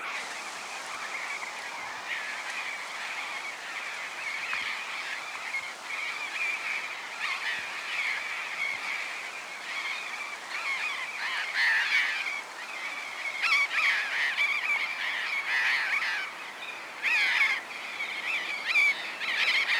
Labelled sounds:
Burrowing Parrot (Cyanoliseus patagonus)
- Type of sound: call, flight call
- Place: Lago Colbún, San Clemente, Talca, Chile
- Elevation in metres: 440
- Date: 2022-07-13 17:05